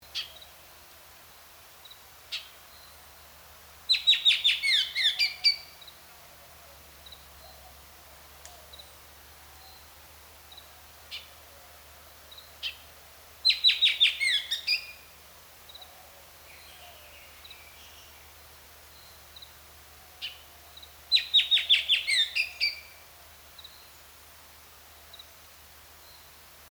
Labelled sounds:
Bullock's Oriole (Icterus bullockii)
- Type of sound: song
- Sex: female
- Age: adult
- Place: Cibola Valley Conservation Area, La Paz County, Arizona, United States
- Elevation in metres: 80
- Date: 2020-04-27 08:00
- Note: About 15m away in planted cottonwood grove